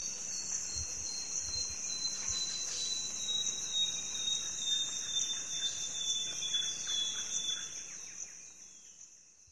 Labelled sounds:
Sabine's Puffback (Dryoscopus sabini)
- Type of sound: song
- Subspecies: sabini
- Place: Forêt classée de Yapo, Lagunes District, Ivory Coast
- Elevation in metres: 70
- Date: 2020-01-16 09:30
- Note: Heavily degraded secondary forest